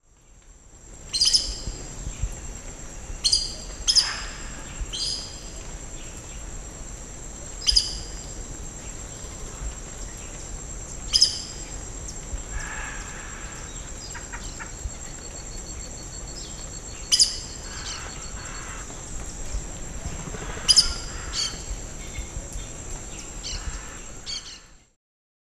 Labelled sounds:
Collared Aracari (Pteroglossus torquatus)
- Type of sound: song
- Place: Laguna del Lagarto Lodge, Boca Tapada, Alajuela, Costa Rica., Costa Rica
- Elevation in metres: 60
- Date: 2018-10-16 10:30